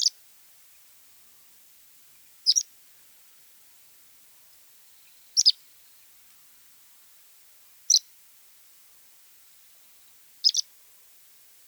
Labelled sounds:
Horned Lark (Eremophila alpestris)